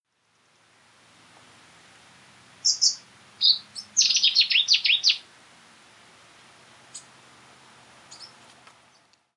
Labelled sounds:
Cetti's Warbler (Cettia cetti)
- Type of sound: song
- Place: Área Metropolitana de Sevilla (near Isla Mayor), Sevilla, Andalucía, Spain
- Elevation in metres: 0
- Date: 2018-08-07 08:35